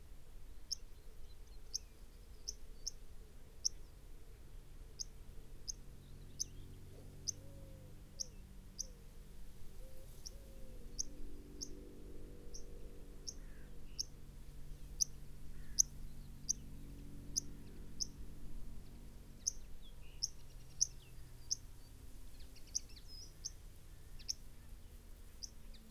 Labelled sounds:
Corn Bunting (Emberiza calandra)
- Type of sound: call
- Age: adult
- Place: Ryedale District (near West Lutton), North Yorkshire, England, United Kingdom
- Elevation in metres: 90
- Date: 2021-07-25 07:20
- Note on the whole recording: Corn bunting call ... dpa 4060s in parabolic to MixPre3 ... not edited ... background noise